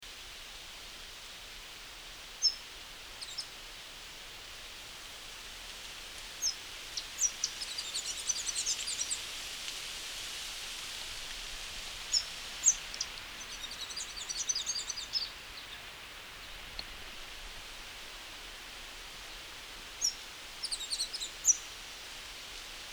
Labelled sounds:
Western Miombo Sunbird (Cinnyris gertrudis)
- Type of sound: call, song
- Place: Kasanka National Park, Zambia
- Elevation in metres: 1200
- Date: 2020-04-03